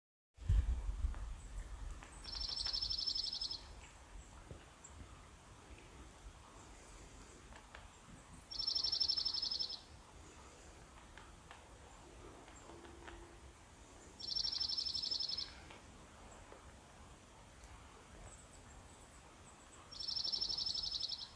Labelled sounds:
Dark-eyed Junco (Junco hyemalis)
- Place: Dromore Trails Middle Loop, Canada
- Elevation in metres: 20
- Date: 2021-04-16 06:32